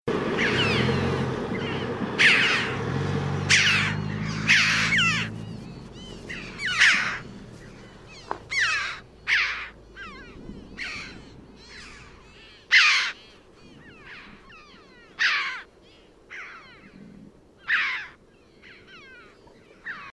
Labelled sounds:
Red-billed Chough (Pyrrhocorax pyrrhocorax)
- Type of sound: call
- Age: adult
- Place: Trearddur, Isle of Anglesey, Wales, United Kingdom
- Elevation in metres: 10
- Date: 2021-07-18 19:30